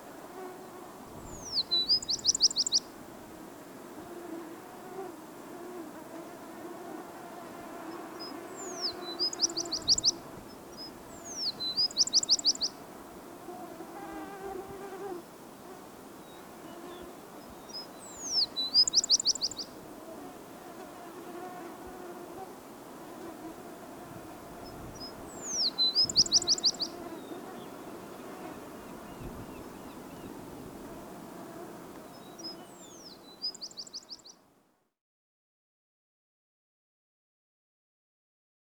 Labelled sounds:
American Tree Sparrow (Spizelloides arborea)
- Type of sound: song